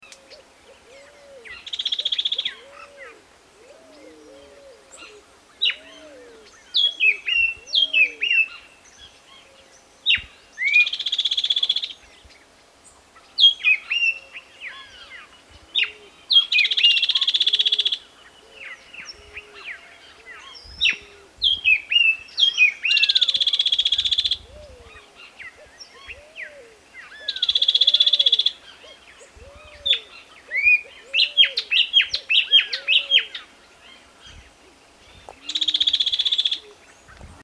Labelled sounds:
Trilling Gnatwren (Ramphocaenus melanurus)
- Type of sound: song
- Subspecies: albiventris
- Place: Caracaraí, Roraima, Brazil
- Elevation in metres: 50
- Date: 2019-03-22 06:30